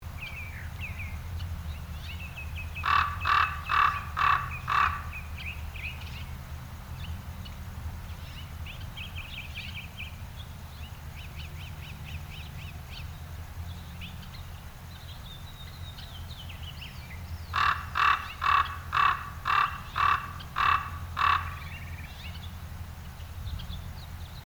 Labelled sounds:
Northern Raven (Corvus corax)
- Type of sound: call
- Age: adult
- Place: Hidden Beaches, Blythe, Riverside County, California, United States
- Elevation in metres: 80
- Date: 2020-04-03 18:00
- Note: About 50m away in suburban neighborhood